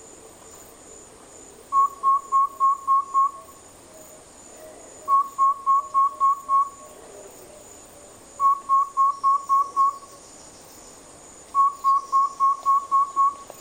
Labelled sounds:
White-spotted Flufftail (Sarothrura pulchra)
- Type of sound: call